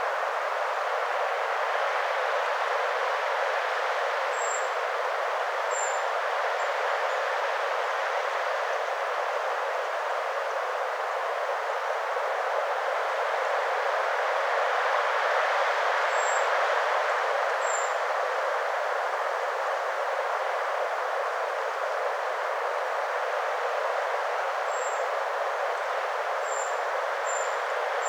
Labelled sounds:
Eurasian Treecreeper (Certhia familiaris)